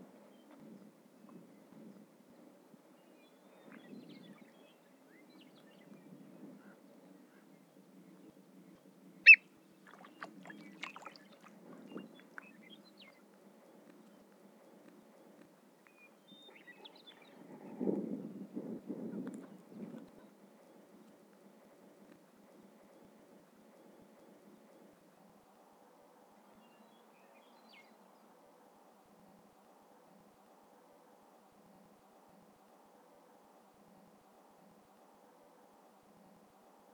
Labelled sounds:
American Avocet (Recurvirostra americana)